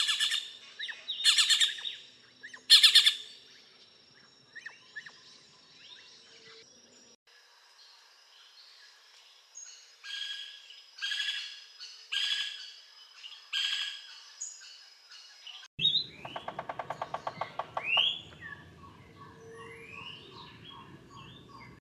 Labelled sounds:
Golden-cheeked Woodpecker (Melanerpes chrysogenys)